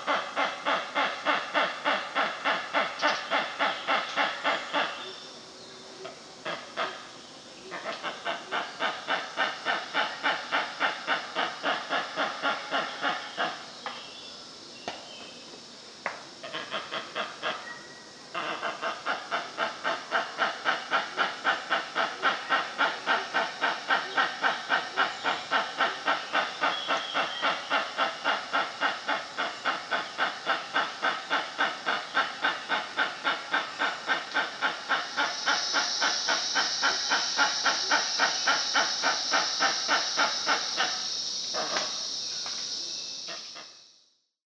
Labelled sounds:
Blyth's Hornbill (Rhyticeros plicatus)
- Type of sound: call